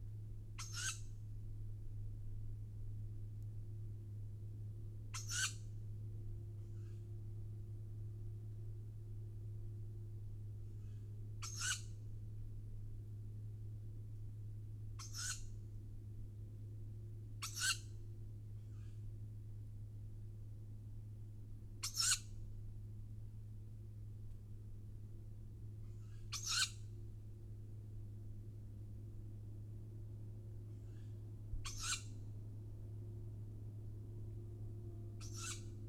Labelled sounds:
Tawny Owl (Strix aluco)
- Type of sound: call